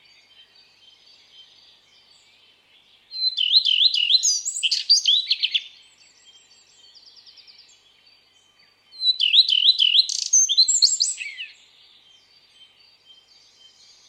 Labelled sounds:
Common Redstart (Phoenicurus phoenicurus)